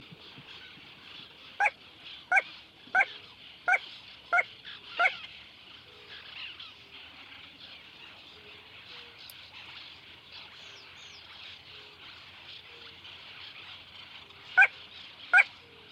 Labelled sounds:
Little Crake (Zapornia parva)
- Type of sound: call
- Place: Biebrza Marshes, Poland
- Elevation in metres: 110
- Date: 2009-05-08 08:55